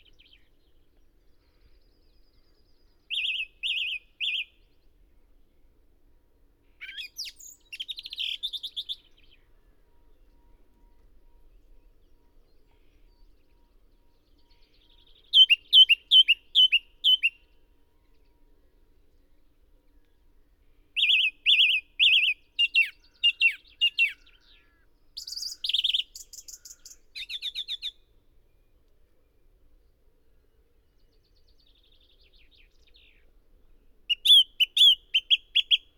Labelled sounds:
Song Thrush (Turdus philomelos)
- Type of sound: song